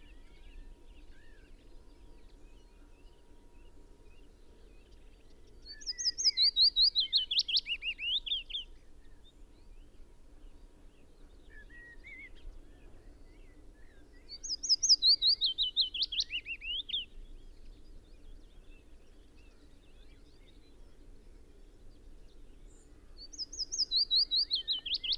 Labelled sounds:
Willow Warbler (Phylloscopus trochilus)
- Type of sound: song